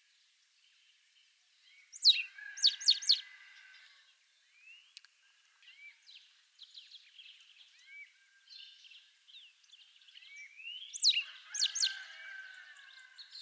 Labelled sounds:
Rusty Sparrow (Aimophila rufescens)
- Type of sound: song